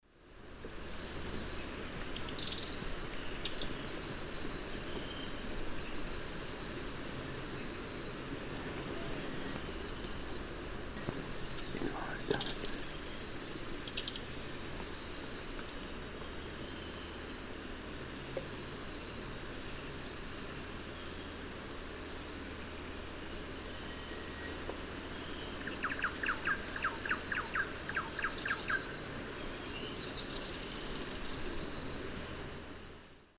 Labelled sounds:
Ashy-throated Bush Tanager (Chlorospingus canigularis)
- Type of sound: call, song
- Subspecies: signatus
- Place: Napo: km 11.6 Narupa-Loreto road, Ecuador
- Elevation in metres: 1275